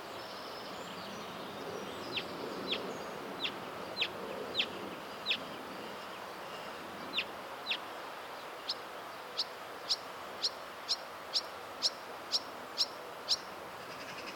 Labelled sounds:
Marsh Warbler (Acrocephalus palustris)
- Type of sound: song